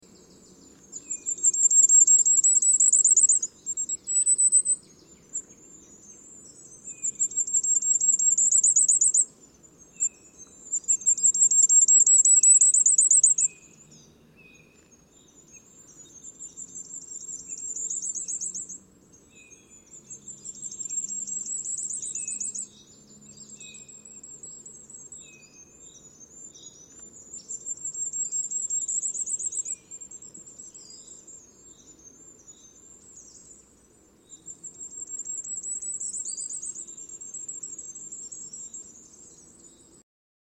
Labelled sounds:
Common Firecrest (Regulus ignicapilla)
- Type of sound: call, song
- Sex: male
- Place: Saint-Martin-d'Uriage, Isère, Auvergne-Rhône-Alpes, France
- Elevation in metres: 1100
- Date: 2019-03-24 10:00